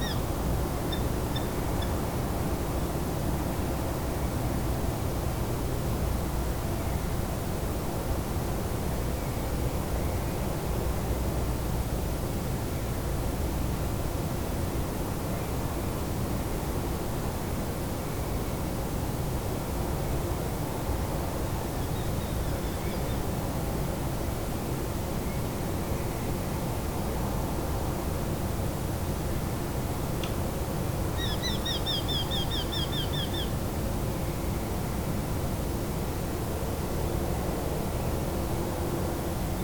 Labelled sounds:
Eurasian Hobby (Falco subbuteo)